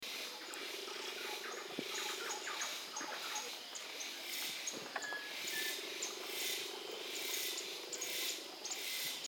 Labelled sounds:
Scarlet-banded Barbet (Capito wallacei)
- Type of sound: song
- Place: Plataforma, San Martin, Peru
- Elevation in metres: 950
- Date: 2013-09-22 07:11
- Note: Some additional purrs. Update: LOCATION ADJUSTED. High-pass <200Hz, volume up, shutters cut